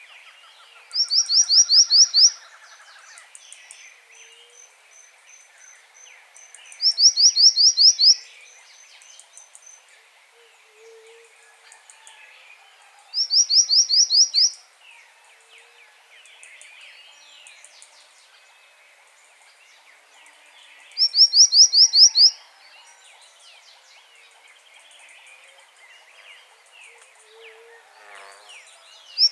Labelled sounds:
Tropical Gnatcatcher (Polioptila plumbea)
- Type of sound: song
- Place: Mana Dulce, Cundinamarca, Colombia
- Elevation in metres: 380
- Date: 2020-03-30 07:30